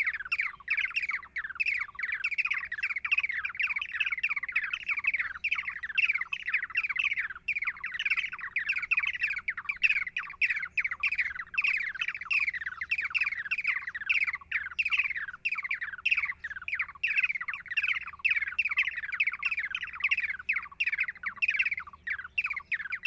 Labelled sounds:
Yellow-breasted Barbet (Trachyphonus margaritatus)
- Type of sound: song